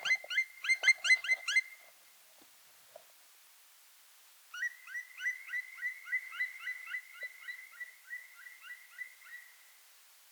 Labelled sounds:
Black Woodpecker (Dryocopus martius)
- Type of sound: flight call
- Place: Gmina Łabowa (near Krynica), nowosądecki, Małopolskie, Poland
- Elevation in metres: 850
- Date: 2021-03-14 12:00